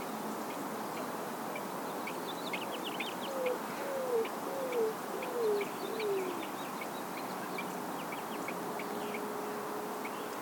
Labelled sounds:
Greater Roadrunner (Geococcyx californianus)
- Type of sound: call
- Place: Frank G. Bonelli Park, San Dimas, Los Angeles County, California, United States
- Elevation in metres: 300
- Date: 2020-02-16 09:53
- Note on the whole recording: Recorded at a range of about 15 meters while the bird was peched in a tree. Relatively noisy location due to a nearby expressway, small airport, cars, runners, cyclists, and a lake with boats. Equipment: Sony PCM-M10 and a Sennheiser ME67. Loud ground squirrels are also audible